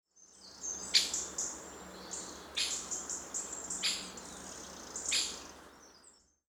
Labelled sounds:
Great Spotted Woodpecker (Dendrocopos major)
- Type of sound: call
- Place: L'âne qui vole (near Cordes-sur-Ciel), Tarn, Occitanie, France
- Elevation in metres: 180
- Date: 2022-10-26 08:10
- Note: High-pass filtered. ls-14+ stereo clippy em272